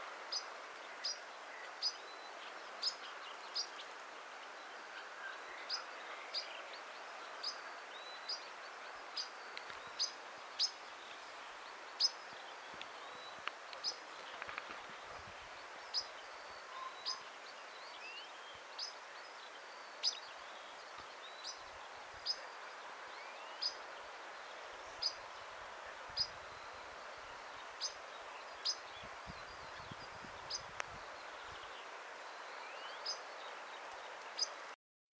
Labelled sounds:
European Pied Flycatcher (Ficedula hypoleuca)
- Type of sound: call
- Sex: male
- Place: Gedser Fuglestation (near Gedser), Guldborgsund Municipality, Region Zealand, Denmark
- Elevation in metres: 10
- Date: 2019-05-18 11:00
- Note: Calls of an actively displaying male. Recording edited using high-pass filter (2.000 Hz)